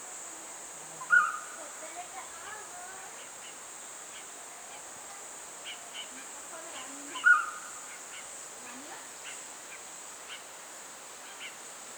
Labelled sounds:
Yellow-fronted Barbet (Psilopogon flavifrons)
- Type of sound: call